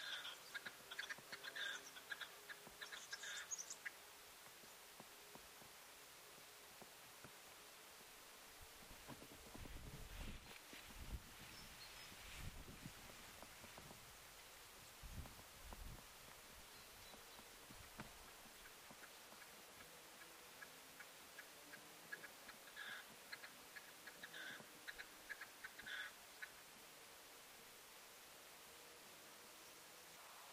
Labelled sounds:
Red-legged Partridge (Alectoris rufa)
- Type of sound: song